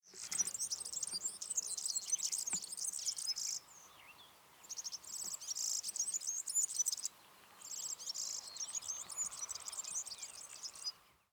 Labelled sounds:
European Serin (Serinus serinus)
- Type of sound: song
- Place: Plan-d'Aups-Sainte-Baume, Var, Provence-Alpes-Côte d'Azur, France
- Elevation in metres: 650
- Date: 2015-04-18 10:00